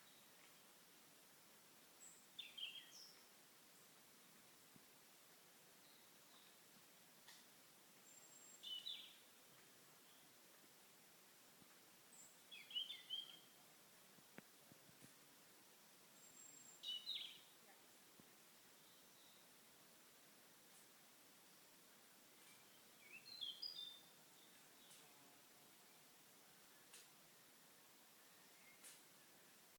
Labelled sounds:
European Robin (Erithacus rubecula)
- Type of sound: song